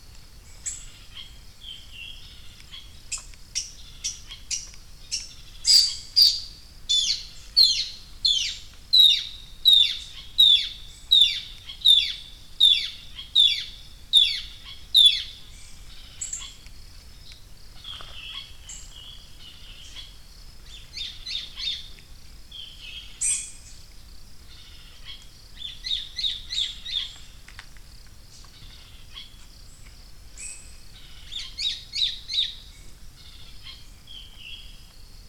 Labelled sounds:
Orange-eyed Thornbird (Phacellodomus erythrophthalmus)
- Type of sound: ID certainty 100%. (Archiv. tape 322 side B track 5 seq. A)